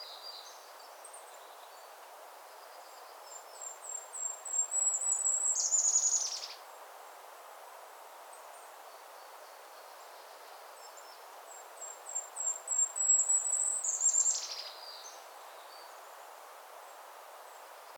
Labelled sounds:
Golden-crowned Kinglet (Regulus satrapa)
- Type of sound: song